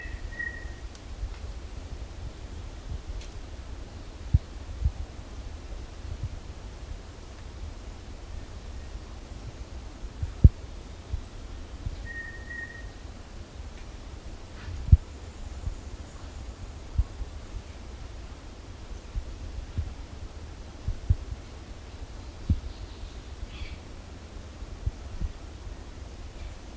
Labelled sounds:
Rufous-breasted Antthrush (Formicarius rufipectus)
- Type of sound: song
- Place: Ricaurte, RN La Planada, Narino, Colombia
- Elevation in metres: 2000
- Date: 2004-08-12 7:40